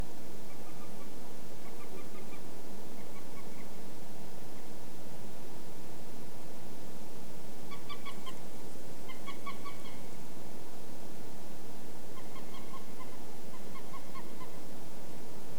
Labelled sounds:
Common Moorhen (Gallinula chloropus)
- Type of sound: nocturnal flight call
- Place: Beaumont-lès-Valence, Drôme, Auvergne-Rhône-Alpes, France
- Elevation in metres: 150
- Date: 2020-04-09 01:27